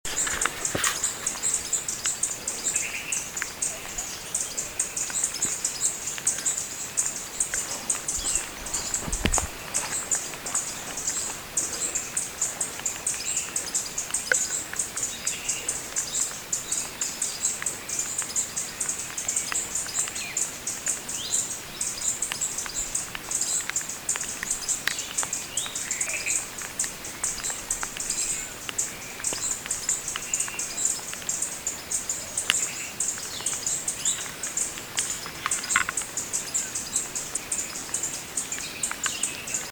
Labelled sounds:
Green-crowned Plovercrest (Stephanoxis lalandi)
- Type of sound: song
- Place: Itamonte, Minas Gerais, Brazil
- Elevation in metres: 1900
- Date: 2013-09-17 14:34